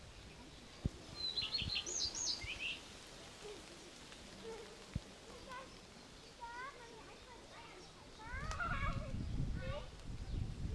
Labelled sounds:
Common Redstart (Phoenicurus phoenicurus)
- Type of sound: song